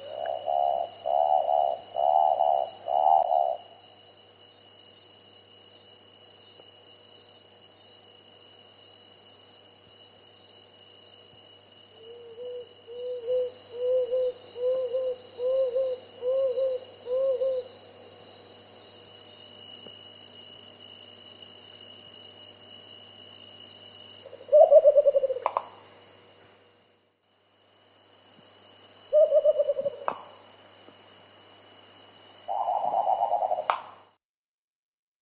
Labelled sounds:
Marbled Frogmouth (Podargus ocellatus)
- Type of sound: song